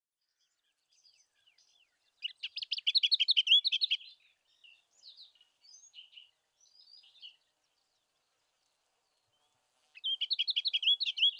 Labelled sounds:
Lesser Whitethroat (Curruca curruca)
- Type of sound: song
- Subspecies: blythi
- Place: Kabansky Zakaznik, Buryatiya Republits, Russian Federation
- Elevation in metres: 440
- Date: 2018-06-17 10:00